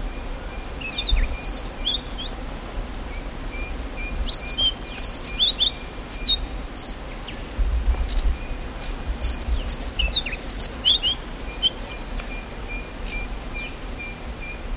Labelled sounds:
Speckled Warbler (Pyrrholaemus sagittatus)
- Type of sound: song